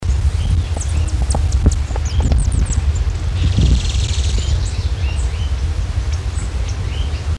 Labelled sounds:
Rainbow Starfrontlet (Coeligena iris)
- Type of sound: call
- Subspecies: iris
- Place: Loja: Bosque de Hanne, 2 km WSW Utuana, Ecuador
- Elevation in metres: 2500
- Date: 2003-02-14 9:30